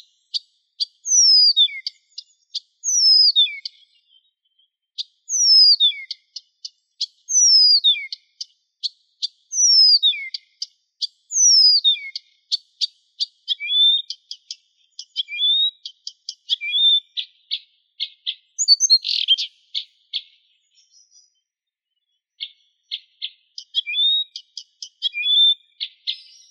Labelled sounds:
Blyth's Reed Warbler (Acrocephalus dumetorum)
- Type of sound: song